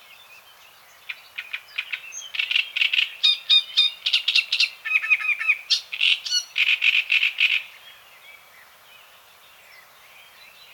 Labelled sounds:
Great Reed Warbler (Acrocephalus arundinaceus)
- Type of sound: song